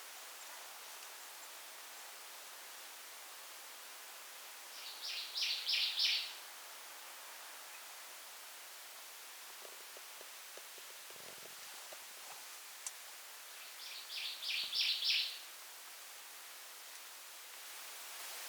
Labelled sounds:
Evergreen Forest Warbler (Bradypterus lopezi)